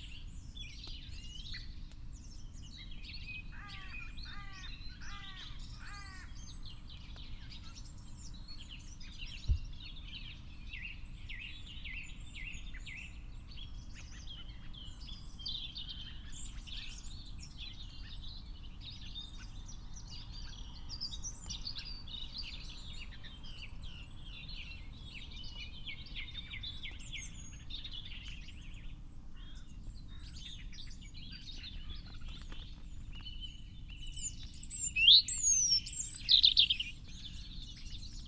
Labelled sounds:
European Robin (Erithacus rubecula)
- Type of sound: song